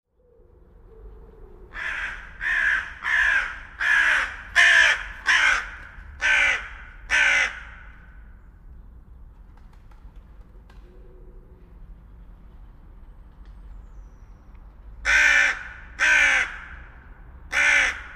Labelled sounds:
Carrion Crow (Corvus corone)
- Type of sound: scolding, alarm
- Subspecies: corone
- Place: Collinistrasse, Mannheim, Germany
- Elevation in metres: 97
- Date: 2012-02-12 8:00
- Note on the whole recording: One part of the residential breeding pair flying in to scold at a cat. Bird seen. Recording equipment: 2x Sennheiser mkh 20, sound devices 702